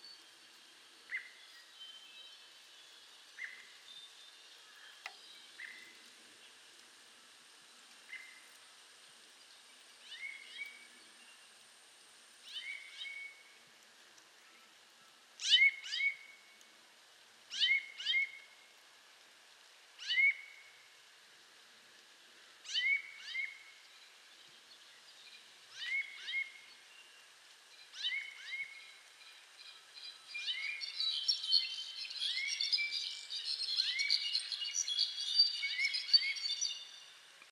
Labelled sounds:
White-throated Thrush (Turdus assimilis)